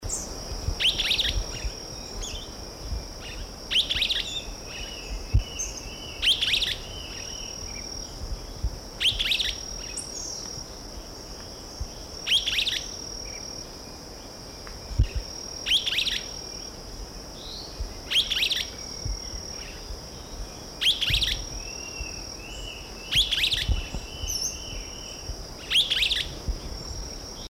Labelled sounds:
Streaked Flycatcher (Myiodynastes maculatus)
- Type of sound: dawn song
- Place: Ubatuba, SP. Corcovado, Brazil
- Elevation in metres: 380
- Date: 1995-02-11 05:30